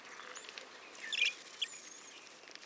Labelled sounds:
Curlew Sandpiper (Calidris ferruginea)
- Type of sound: call, flight call
- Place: Île-de-Sein, Finistère, Bretagne, France
- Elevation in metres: 0
- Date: 2020-09-07 08:00